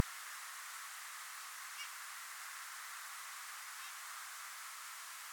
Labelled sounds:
Eurasian Bullfinch (Pyrrhula pyrrhula)
- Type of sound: flight call
- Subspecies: pyrrhula
- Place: Maarn, Utrechtse Heuvelrug, Utrecht, Netherlands
- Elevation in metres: 10
- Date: 2018-10-19 00:30
- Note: night flight call